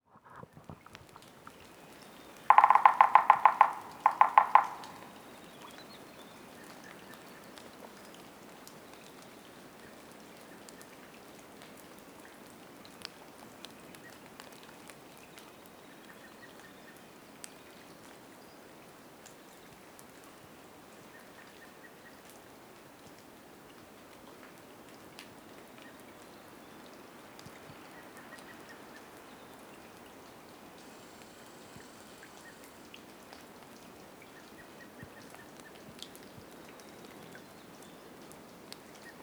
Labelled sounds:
Yellow-bellied Sapsucker (Sphyrapicus varius)
- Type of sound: drumming
- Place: R2T 246 - 247 Km, New Acadia, Prince Edward Island, Canada
- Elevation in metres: 60
- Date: 2022-05-01 05:41